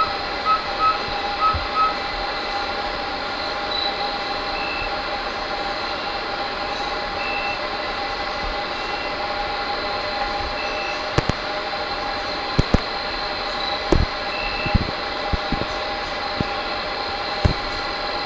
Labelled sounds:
Cloud-forest Pygmy Owl (Glaucidium nubicola)
- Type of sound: song